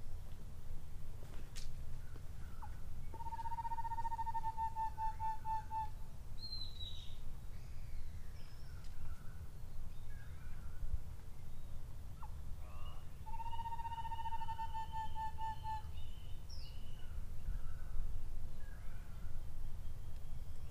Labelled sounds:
Rufous-and-white Wren (Thryophilus rufalbus)
- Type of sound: song